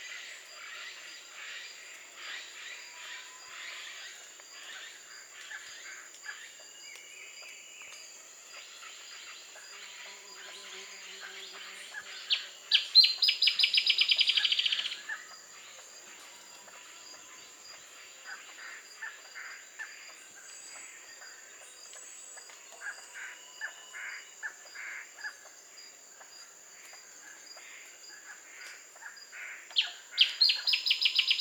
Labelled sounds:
Striated Antbird (Drymophila devillei)